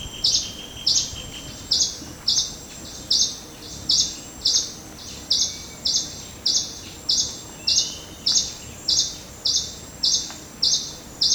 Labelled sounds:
Long-billed Hermit (Phaethornis longirostris)
- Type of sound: song